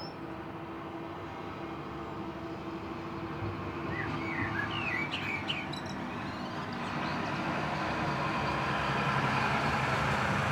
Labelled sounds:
Common Blackbird (Turdus merula)
- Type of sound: song